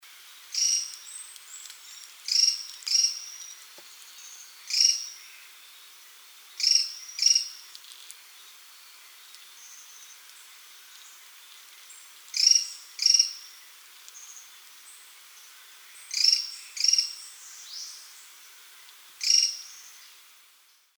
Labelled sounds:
Drab-breasted Bamboo Tyrant (Hemitriccus diops)
- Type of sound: Call
- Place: Boa Nova, BA - wet forest, Brazil
- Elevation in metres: 825
- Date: 2001-11-08 15:20